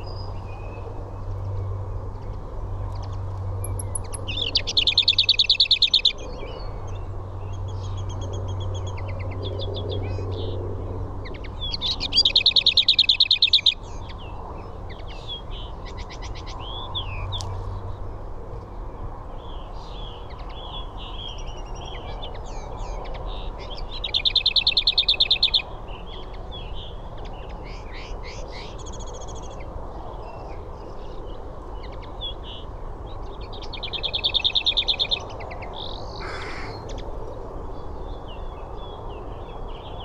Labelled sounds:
Lesser Whitethroat (Curruca curruca)
- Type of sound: song